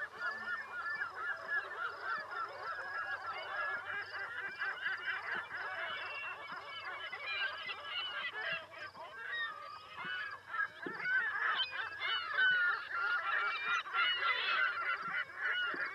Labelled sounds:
California Gull (Larus californicus)
- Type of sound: call